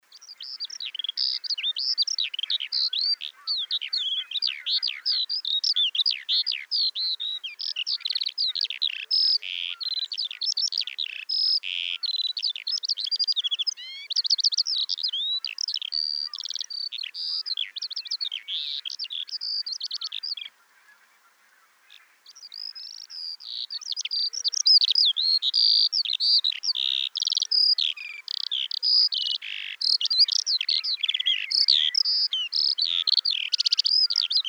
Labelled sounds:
Eurasian Skylark (Alauda arvensis)
- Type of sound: song
- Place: Uitkerkse polders, Blankenberge, West-Vlaanderen, Belgium
- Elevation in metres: 0
- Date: 2012-03-08